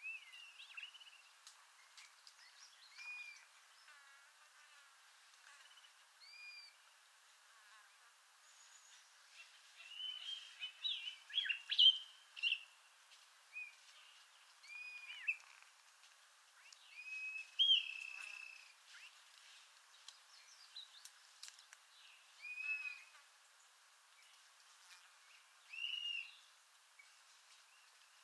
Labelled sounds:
Dusky-capped Flycatcher (Myiarchus tuberculifer)
- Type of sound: call